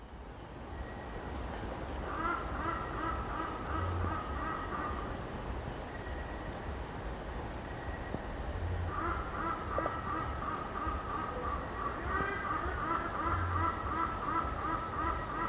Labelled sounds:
Black-and-white-casqued Hornbill (Bycanistes subcylindricus)
- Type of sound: call
- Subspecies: subquadratus
- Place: Mabira Forest Reserve (The Rain Forest Lodge), Buikwe district, Uganda
- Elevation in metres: 1300
- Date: 2013-11-30 18:30
- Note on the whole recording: Several birds calling at dusk